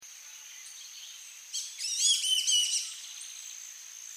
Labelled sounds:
Black-bellied Whistling Duck (Dendrocygna autumnalis)
- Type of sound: song
- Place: Parque deportivo, Ibague, Tolima, Colombia
- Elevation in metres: 1100
- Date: 2013-09-02 11:09